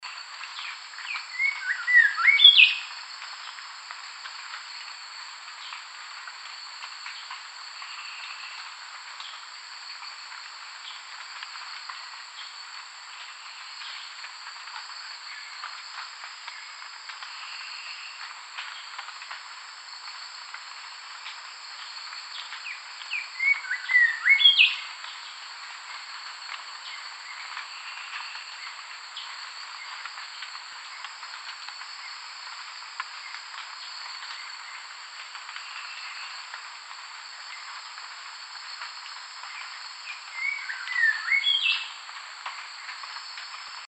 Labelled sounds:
Mangrove Whistler (Pachycephala cinerea)
- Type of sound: song
- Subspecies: cinerea
- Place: Teupah Selatan, Kabupaten Simeulue, Aceh, Indonesia
- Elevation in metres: 60
- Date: 2019-09-03 09:11